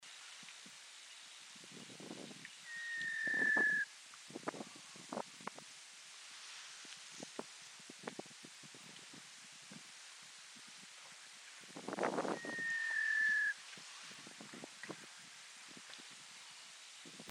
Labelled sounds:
Montezuma Quail (Cyrtonyx montezumae)
- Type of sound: song
- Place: Fort Davis, Jeff Davis County, Texas, United States
- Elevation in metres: 1700
- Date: 2007-04-26 19:30
- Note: Song in response to playback from a male perched on a boulder in dense grass at dusk. Wind. Pulled from video